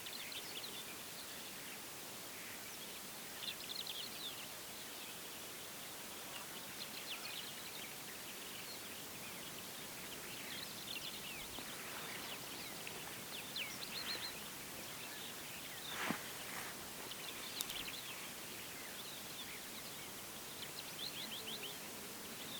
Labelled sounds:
Greater Short-toed Lark (Calandrella brachydactyla)
- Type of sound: song